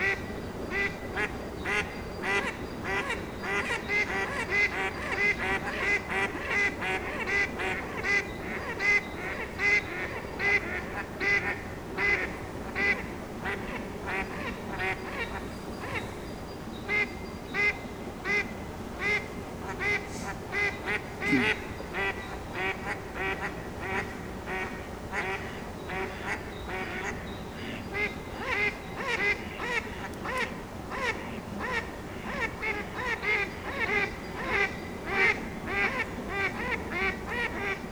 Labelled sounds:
Mallard (Anas platyrhynchos)
- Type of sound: call